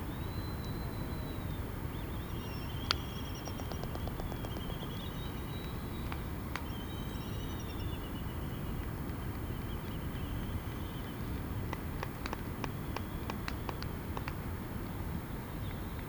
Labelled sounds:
Black-footed Albatross (Phoebastria nigripes)
- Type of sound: call